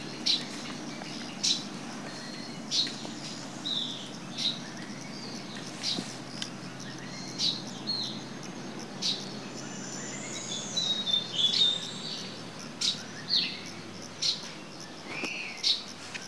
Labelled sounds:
Grey-and-gold Warbler (Myiothlypis fraseri)
- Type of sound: call, song
- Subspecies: ochraceicrista
- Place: Ayampe, Manabí, Ecuador
- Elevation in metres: 20
- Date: 2017-11-15 09:30
- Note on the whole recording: Mainly call notes, with a couple of very brief bursts of somewhat half-hearted song, from a pair